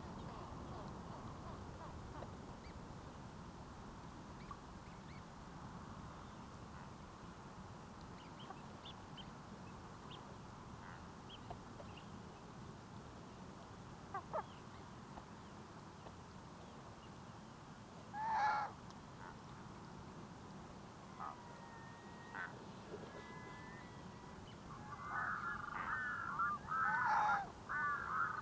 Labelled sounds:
Red-throated Loon (Gavia stellata)